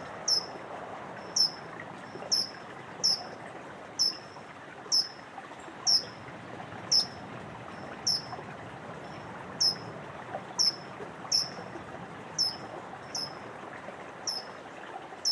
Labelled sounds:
Dunnock (Prunella modularis)
- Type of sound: call